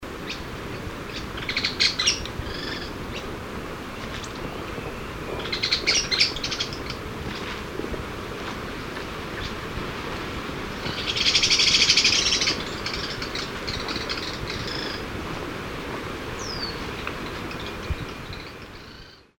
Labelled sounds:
Necklaced Spinetail (Synallaxis stictothorax)
- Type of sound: call
- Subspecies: stictothorax
- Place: Guayas: 13.5 km N Salanguillo, Ecuador
- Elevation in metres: 250
- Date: 1992-07-19 13:35